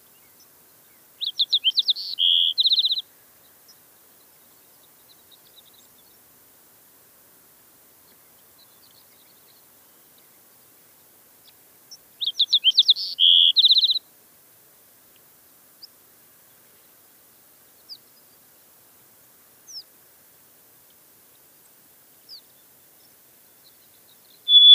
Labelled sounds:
White-crowned Sparrow (Zonotrichia leucophrys)